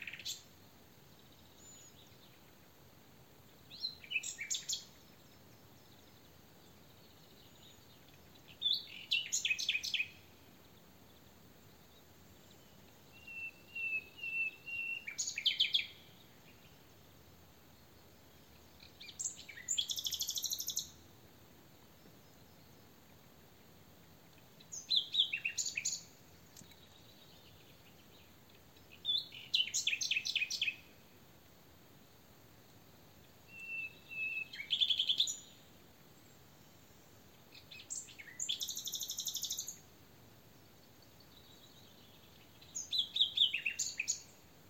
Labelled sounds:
Common Nightingale (Luscinia megarhynchos)
- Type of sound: song